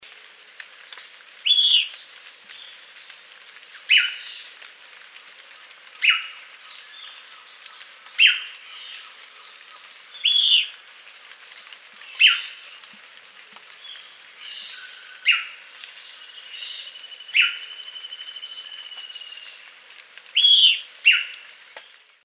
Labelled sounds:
Fuscous Flycatcher (Cnemotriccus fuscatus)
- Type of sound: call
- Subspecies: fuscatus
- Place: Ubatuba, SP. Folha Seca, Brazil
- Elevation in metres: 30
- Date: 2003-08-25 07:30
- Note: Humid forest, near a stream. This is Call E in our DVD-ROM 'Birds of Brazil'